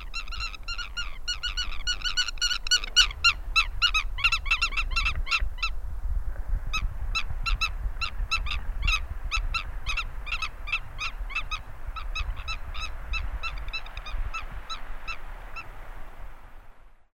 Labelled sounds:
Andean Lapwing (Vanellus resplendens)
- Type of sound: call